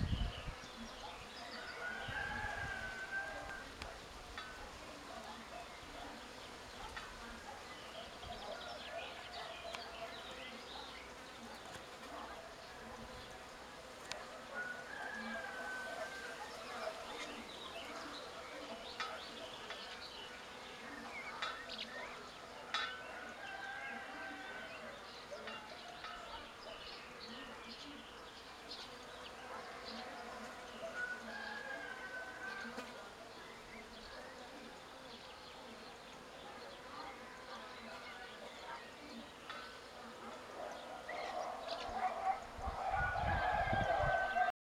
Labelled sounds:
Garden Warbler (Sylvia borin)
- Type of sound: flight call